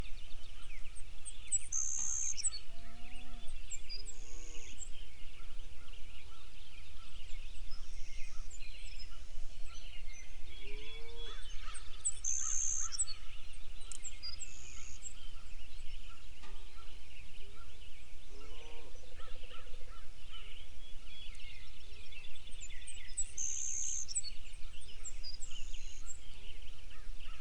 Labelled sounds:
Savannah Sparrow (Passerculus sandwichensis)
- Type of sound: song
- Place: near Endeavor, Canada
- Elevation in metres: 600
- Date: 2018-06-23 07:13
- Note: At Saskatchewan Breeding Bird Atlas point count location 13UFT68 - 4 . Longer recording available from recordist